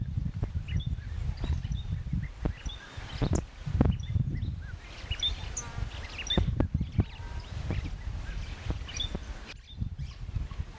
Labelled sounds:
Foxy Cisticola (Cisticola troglodytes)
- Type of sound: call
- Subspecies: troglodytes
- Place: Kongelai Escarpment, Kenya
- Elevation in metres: 1600
- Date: 2023-04-11 08:00